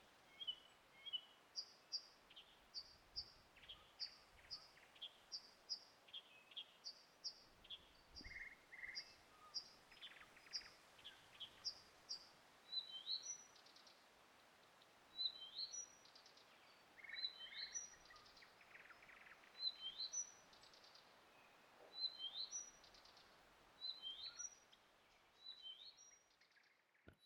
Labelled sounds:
Blyth's Reed Warbler (Acrocephalus dumetorum)
- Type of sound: song